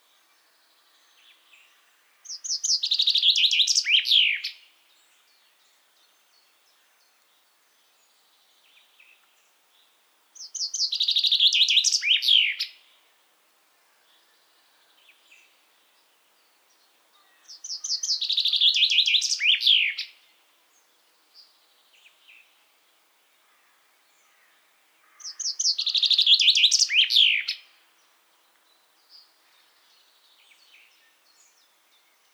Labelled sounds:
Common Chaffinch (Fringilla coelebs)
- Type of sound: song